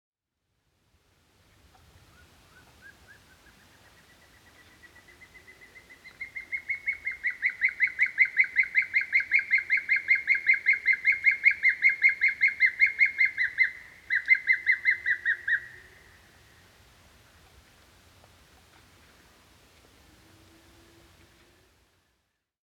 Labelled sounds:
Spotted Thick-knee (Burhinus capensis)
- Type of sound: song
- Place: Northern Tuli Game Reserve, Botswana
- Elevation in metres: 550
- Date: 2023-09-08 05:30